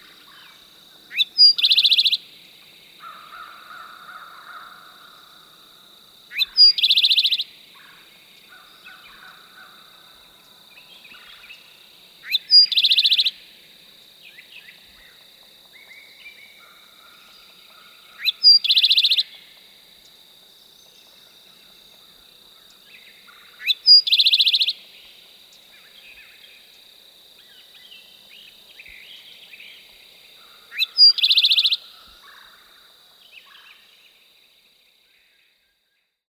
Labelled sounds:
Eastern Towhee (Pipilo erythrophthalmus)
- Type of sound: song